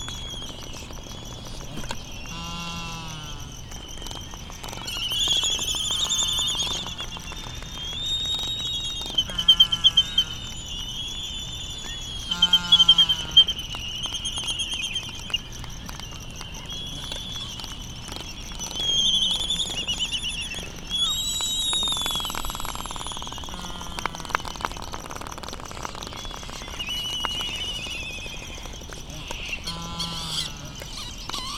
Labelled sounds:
Laysan Albatross (Phoebastria immutabilis)